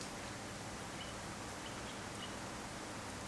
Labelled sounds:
Sanderling (Calidris alba)
- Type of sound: nocturnal flight call
- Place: Dunkerque, Nord, Hauts-de-France, France
- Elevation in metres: 10
- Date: 2020-09-11 00:54